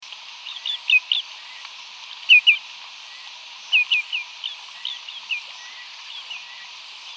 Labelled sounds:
Common Greenshank (Tringa nebularia)
- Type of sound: flight call
- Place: Bushwillow Estate, Vaalkop Dam Nature Reserve, near Beestekraal, North West, South Africa
- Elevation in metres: 1000
- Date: 2016-01-01 01:00